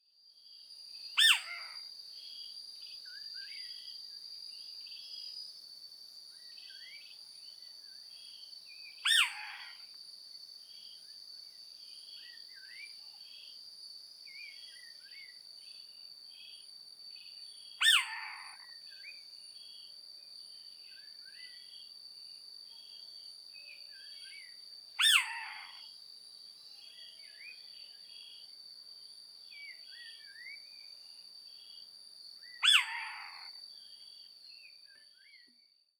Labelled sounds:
Blue-winged Pitta (Pitta moluccensis)
- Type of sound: call
- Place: Nong Pen (track north), Vientiane Prefecture, Laos
- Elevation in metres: 180
- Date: 2023-05-20 07:00
- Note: Call in response to playback of its own song; same as XC802451 and XC802452